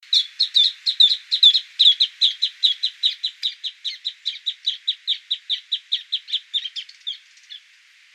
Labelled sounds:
'Mantaro Thornbird' (Phacellodomus tax)
- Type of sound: call
- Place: Apalla-Andmarca road, Junín About 4 km from Apalla, Peru
- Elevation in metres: 3200
- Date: 2015-06-04 16:30